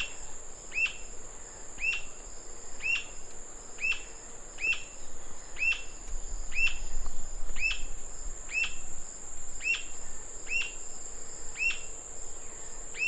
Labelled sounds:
Bluish-fronted Jacamar (Galbula cyanescens)
- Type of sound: call